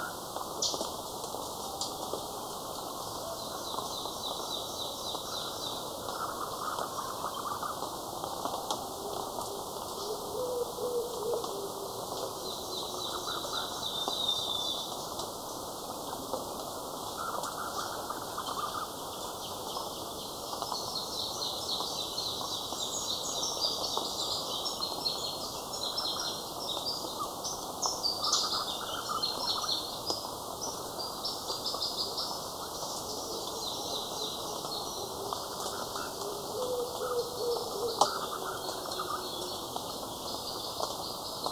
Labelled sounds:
Eastern Bronze-naped Pigeon (Columba delegorguei)
- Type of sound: song